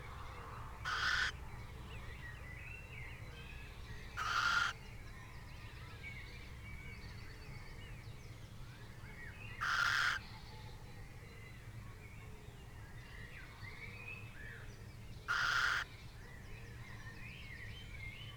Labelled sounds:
Little Owl (Athene noctua)
- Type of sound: call
- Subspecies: vidalii
- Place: Ryedale District, (near Helperthorpe), North Yorkshire, England, United Kingdom
- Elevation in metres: 70
- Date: 2019-04-19 05:21